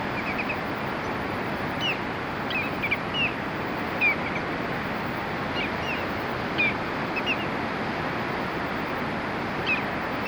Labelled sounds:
Ruddy Turnstone (Arenaria interpres)
- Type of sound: flight call, nocturnal flight call
- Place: Ouessant, Finistère, Bretagne, France
- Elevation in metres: 20
- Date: 2020-08-23 01:00